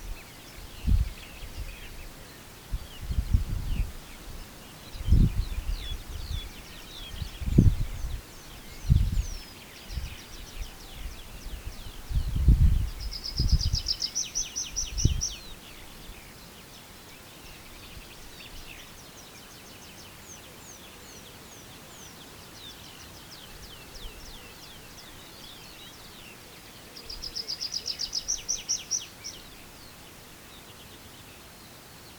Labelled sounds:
Tree Pipit (Anthus trivialis)
- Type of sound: song